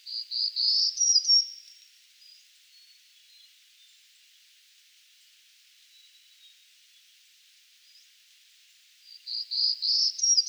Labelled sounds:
Townsend's Warbler (Setophaga townsendi)
- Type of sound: song